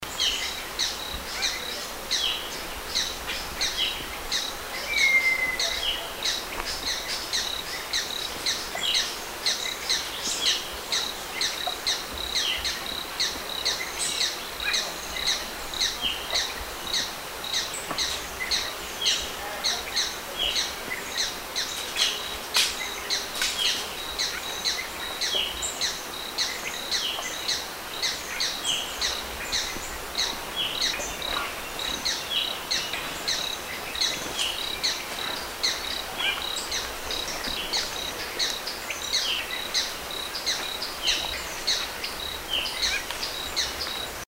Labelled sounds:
Rufous Sabrewing (Pampa rufa)
- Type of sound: call
- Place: Finca Las Nubes, overlook 1, Guatemala
- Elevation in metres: 1600
- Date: 2013-03-07 09:30
- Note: Birds on a lek down slope from one of the observation platforms